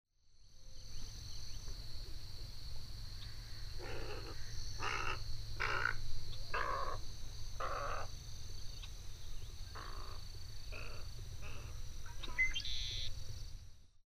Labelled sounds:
Tricolored Heron (Egretta tricolor)
- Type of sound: call
- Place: Ochopee, Collier County, Florida, United States
- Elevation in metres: 0
- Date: 2022-02-26 07:35